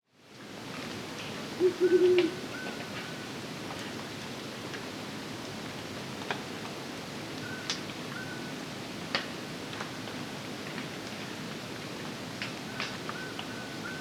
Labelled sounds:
Brown Wood Owl (Strix leptogrammica)
- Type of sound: song
- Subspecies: newarensis
- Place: Shivapuri National Park, Kathmandu, Bagmati Province, Nepal
- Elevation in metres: 2400
- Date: 2023-03-13 02:30